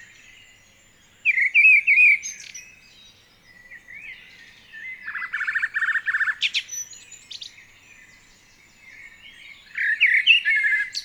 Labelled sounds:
Common Blackbird (Turdus merula)